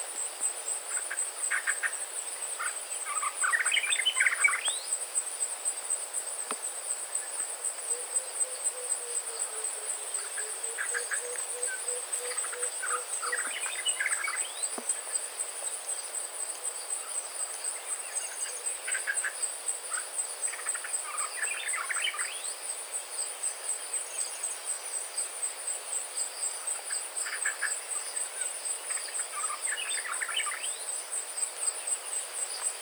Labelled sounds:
Little Greenbul (Eurillas virens)
- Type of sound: song
- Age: adult
- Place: Varela, São Domingos, Cacheu, Guinea-Bissau
- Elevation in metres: 20
- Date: 2023-06-16 19:30